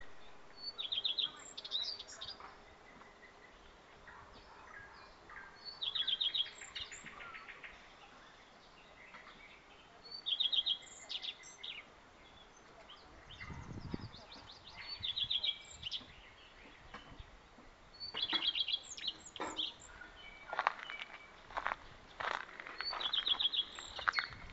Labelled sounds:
Common Redstart (Phoenicurus phoenicurus)
- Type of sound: song
- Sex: male
- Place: Cheboksary, gorod Cheboksary, Chuvashia, Russian Federation
- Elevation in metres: 80
- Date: 2013-05-11 11:00